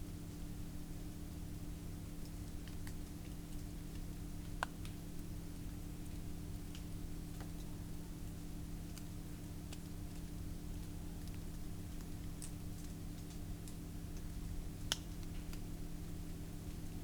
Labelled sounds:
Tawny Owl (Strix aluco)
- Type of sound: call